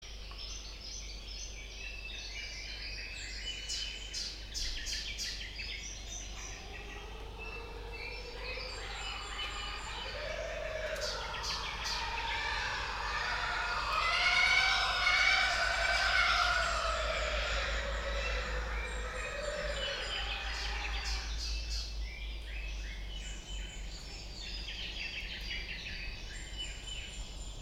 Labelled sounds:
Laughing Kookaburra (Dacelo novaeguineae)
- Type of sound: call
- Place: Julatten, Queensland, Australia
- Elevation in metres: 420
- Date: 2014-10-01 06:00
- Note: No modification to sound, recording is dawn group call in the tropical bush of Kingfisher Park Birders Lodge in Jullaten North Queensland